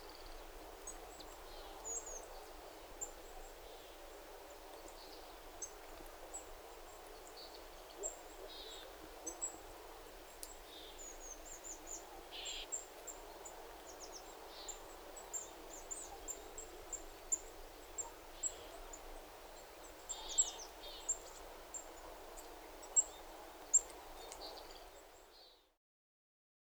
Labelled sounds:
Willow Tit (Poecile montanus)